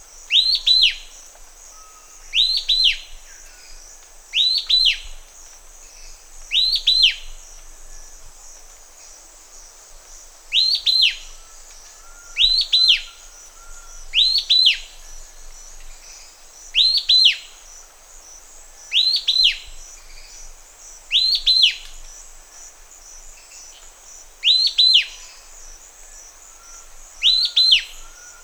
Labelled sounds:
Dot-backed Antbird (Hylophylax punctulatus)
- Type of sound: canto